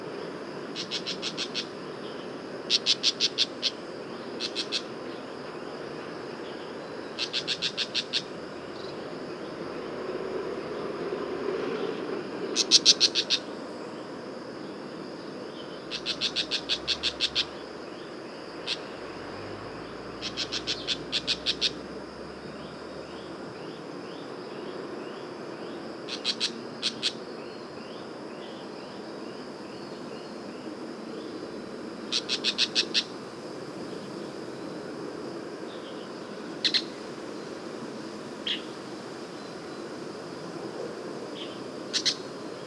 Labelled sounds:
Brown Shrike (Lanius cristatus)
- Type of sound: call
- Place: Jiji Township, Taiwan
- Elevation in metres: 240
- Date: 2020-09-18 08:00